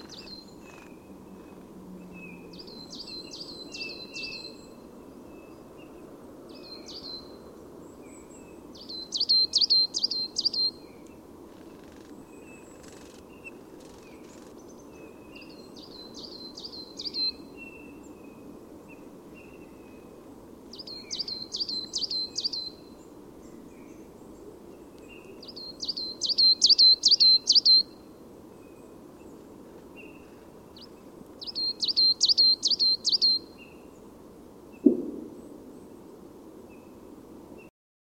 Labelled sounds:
Coal Tit (Periparus ater)
- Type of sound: song